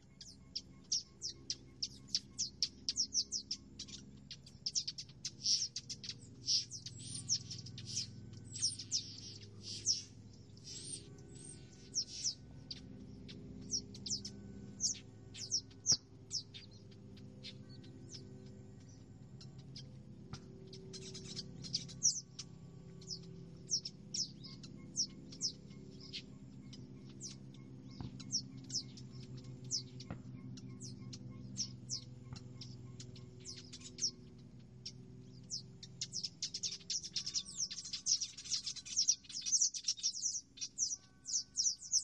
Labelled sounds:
Black-headed Weaver (Ploceus melanocephalus)